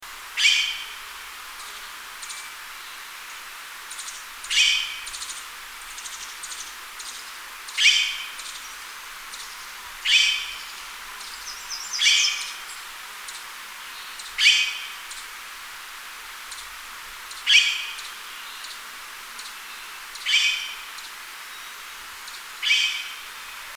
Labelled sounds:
Azure-hooded Jay (Cyanolyca cucullata)
- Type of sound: call
- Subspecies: mitrata
- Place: Carretera 175, Oaxaca-Tuxtepec-km73.5, Oaxaca, Mexico
- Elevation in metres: 1400
- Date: 2015-04-15 12:16